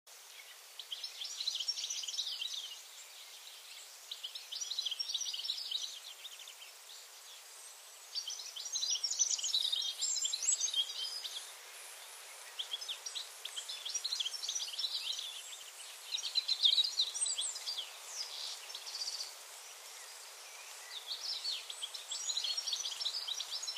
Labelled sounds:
European Goldfinch (Carduelis carduelis)
- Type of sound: call, flight call, song
- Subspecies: parva
- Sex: female, male
- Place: santa olalla del cala, huelva, andalucía, Spain
- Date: 2016-05-21
- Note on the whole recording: Era un día ventoso, cortadas las secciones de las grabaciones con exceso de viento. El lugar donde se han realizado las grabaciones es una finca de monte mediterráneo dedicada a la ganadería ecológica. Mayormente es monte adehesado con algo de hierba pero también hay algunos roquedos, arroyos y abrevaderos